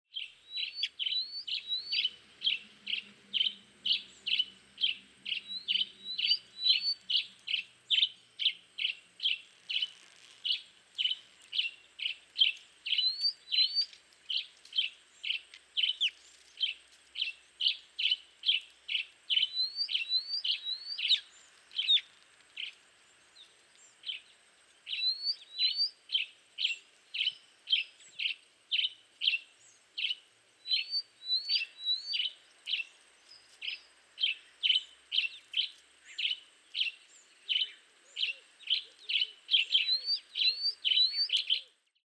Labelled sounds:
Black-faced Firefinch (Lagonosticta larvata)
- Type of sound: song
- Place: Gibe gorge area, Ethiopia
- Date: 2015-12-19 16:00